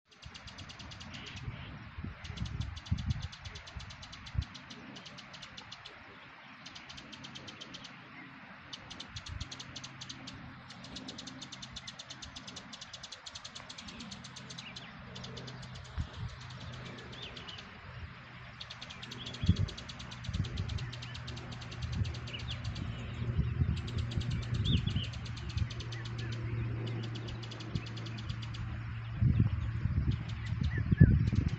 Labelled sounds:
Singing Cisticola (Cisticola cantans)
- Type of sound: alarm call
- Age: adult
- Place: Mandegee farm, oloitoktok, Kenya
- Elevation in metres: 1500
- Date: 2021-02-08 17:58
- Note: calling in bushes